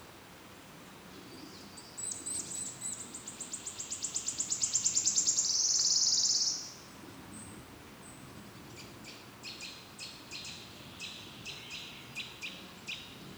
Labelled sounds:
Wood Warbler (Phylloscopus sibilatrix)
- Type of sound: song